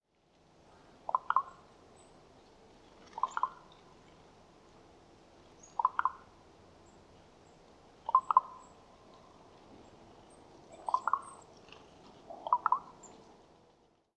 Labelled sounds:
Northern Raven (Corvus corax)
- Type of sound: call
- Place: Sjulsmark, Västerbottens län, Sweden
- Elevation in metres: 90
- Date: 2018-12-27 08:00